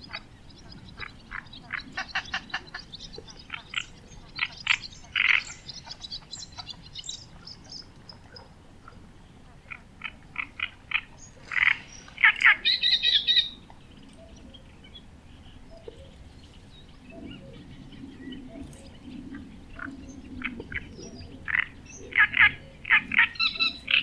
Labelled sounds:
Great Reed Warbler (Acrocephalus arundinaceus)
- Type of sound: song